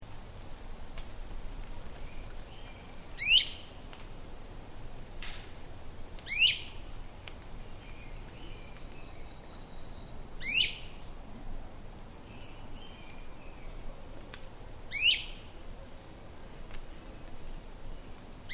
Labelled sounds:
Great Crested Flycatcher (Myiarchus crinitus)
- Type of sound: song
- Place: Mansfield Hollow State Park, Mansfield, Tolland County, Connecticut, United States
- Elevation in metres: 90
- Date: 2014-06-15 20:00
- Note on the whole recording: Singing from top of oak tree, 60 ft up. Natural sound